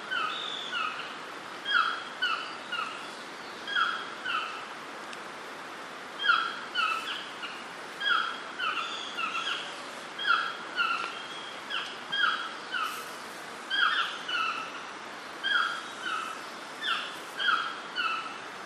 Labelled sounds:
Yellow-throated Toucan (Ramphastos ambiguus)
- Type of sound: song